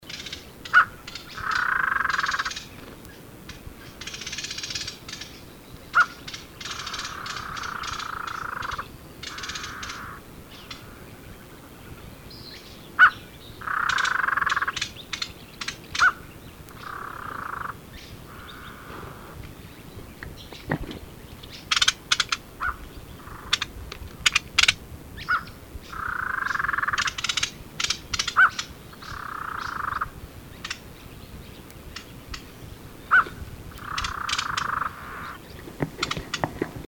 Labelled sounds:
Collared Antshrike (Thamnophilus bernardi)
- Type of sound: call
- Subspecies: bernardi
- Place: Guayas: Colinas de Engunga, Ecuador
- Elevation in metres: 50
- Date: 1992-07-22